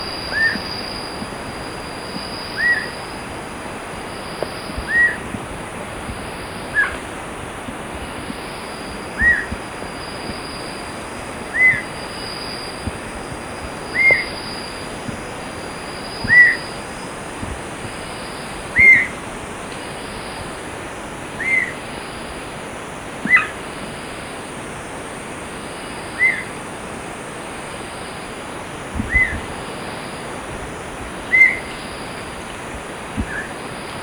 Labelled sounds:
Chestnut-breasted Malkoha (Phaenicophaeus curvirostris)
- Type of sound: call
- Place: Carita, West Java, Indonesia
- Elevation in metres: 240
- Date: 1996-03-31